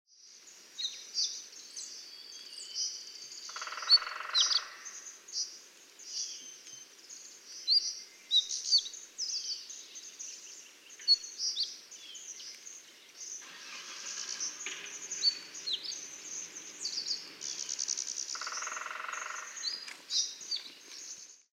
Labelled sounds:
Rufous-gorgeted Flycatcher (Ficedula strophiata)
- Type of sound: song
- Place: Upper Mandala road, Arrunachal Pradesh, India
- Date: 2018-04-05 09:00